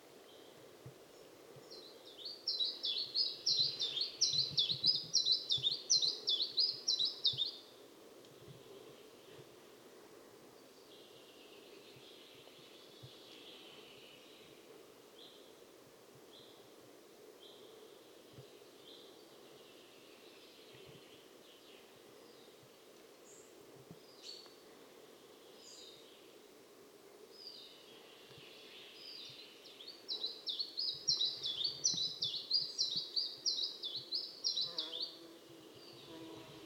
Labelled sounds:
Common Chiffchaff (Phylloscopus collybita)
- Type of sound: song
- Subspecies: tristis
- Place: Sundsvall, Västernorrland County, Sweden
- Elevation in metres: 20
- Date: 2022-05-27 08:00